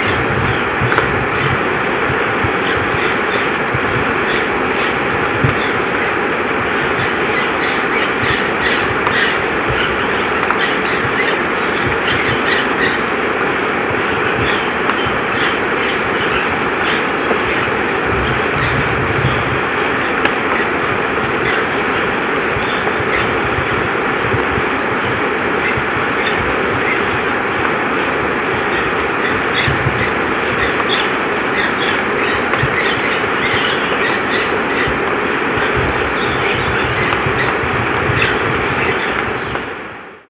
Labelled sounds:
White-breasted Parakeet (Pyrrhura albipectus)
- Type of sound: call